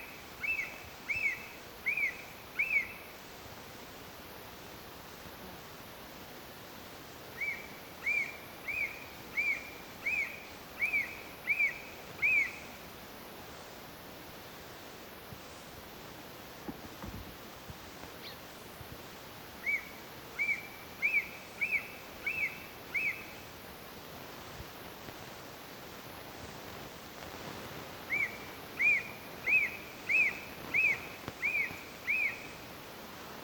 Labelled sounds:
Ornate Hawk-Eagle (Spizaetus ornatus)
- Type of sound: call